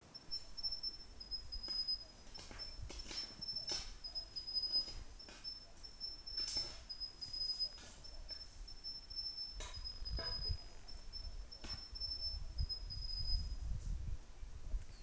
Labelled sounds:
Spotted Elachura (Elachura formosa)
- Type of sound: song
- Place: Fuzhou, Fujian, China
- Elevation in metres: 220
- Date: 2023-01-20 08:41